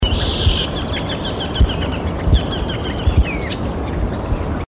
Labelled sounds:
Silvery-throated Spinetail (Synallaxis subpudica)
- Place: Cerro de la Conejera (Bogota), Colombia
- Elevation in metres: 2400
- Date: 2008-10-08 08:12